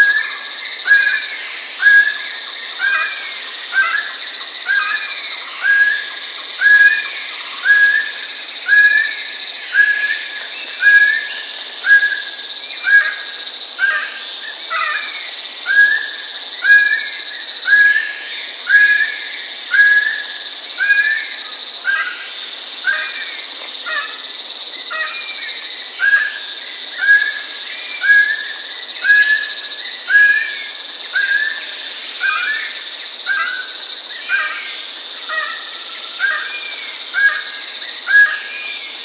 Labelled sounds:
Rufous-collared Kingfisher (Actenoides concretus)
- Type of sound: song